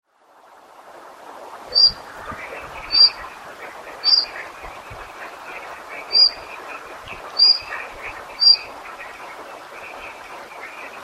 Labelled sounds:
Semicollared Flycatcher (Ficedula semitorquata)
- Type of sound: call, song
- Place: Tatkovets, Dyulevo, Pazardzhik Province, Bulgaria
- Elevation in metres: 460
- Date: 2017-04-15 16:19